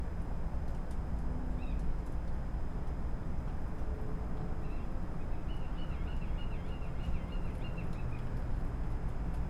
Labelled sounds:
Black-tailed Godwit (Limosa limosa)
- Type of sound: nocturnal flight call
- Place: Dunkerque, Nord, Hauts-de-France, France
- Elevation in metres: 10
- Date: 2023-03-16 23:59